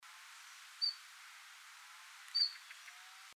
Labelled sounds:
Common Chiffchaff (Phylloscopus collybita)
- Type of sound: call
- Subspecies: tristis
- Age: adult
- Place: Paardenwei, Groenlanden, Ooij, Ubbergen, Gelderland, Netherlands
- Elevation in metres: 20
- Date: 2020-11-16 12:00